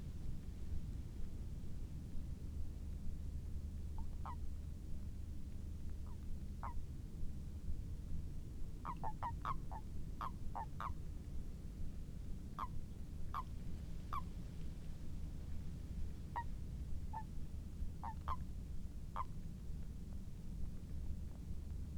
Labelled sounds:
Common Toad (Bufo bufo)
- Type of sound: advertisement call